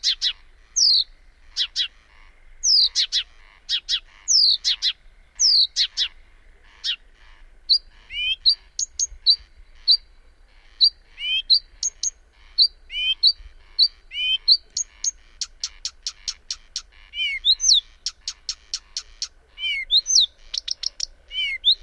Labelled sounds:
Blyth's Reed Warbler (Acrocephalus dumetorum)
- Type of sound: song